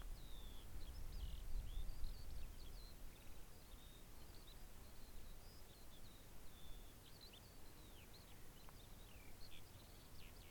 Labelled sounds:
Eurasian Skylark (Alauda arvensis)
- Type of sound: song